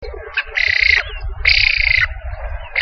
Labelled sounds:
Eurasian Spoonbill (Platalea leucorodia)
- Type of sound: Food beging
- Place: Mayani Lake, Satara, Maharashtra, India
- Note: One chick calling for food and audult was feeding